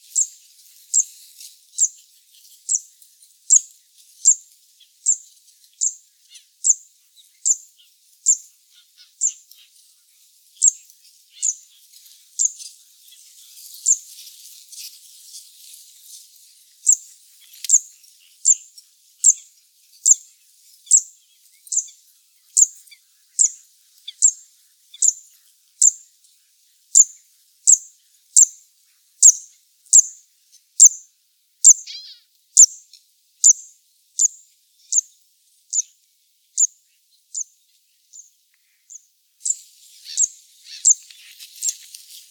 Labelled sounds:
Zitting Cisticola (Cisticola juncidis)
- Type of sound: flight call, song
- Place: Lansargues, Hérault, Occitanie, France
- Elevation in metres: 0
- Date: 2017-03-26 17:00